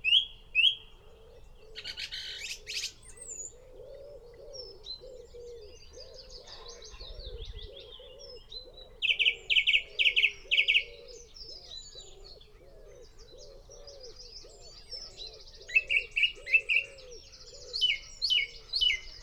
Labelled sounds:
Song Thrush (Turdus philomelos)
- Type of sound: song